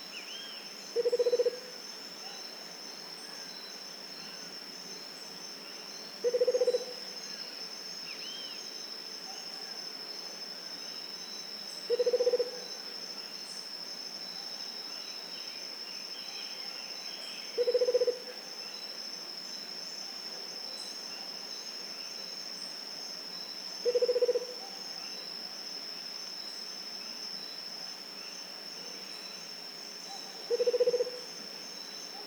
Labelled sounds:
Rufous-capped Motmot (Baryphthengus ruficapillus)